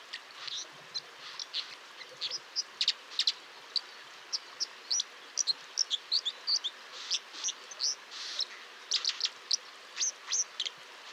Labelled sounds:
White-throated Dipper (Cinclus cinclus)
- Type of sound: song
- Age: adult
- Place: Nordansjö, Sundsvall, Västernorrland County, Sweden
- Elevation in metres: 340
- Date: 2022-03-13 07:30